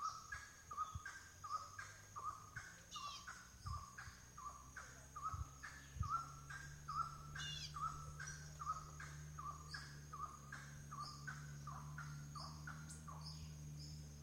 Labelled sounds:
Brown Wood Rail (Aramides wolfi)